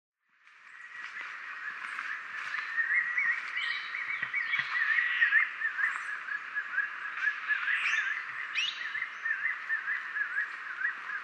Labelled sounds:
Crowned Eagle (Stephanoaetus coronatus)
- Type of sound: display flight
- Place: Xumeni Forest, Kwazulu-Natal, South Africa
- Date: 2014-10-29 09:00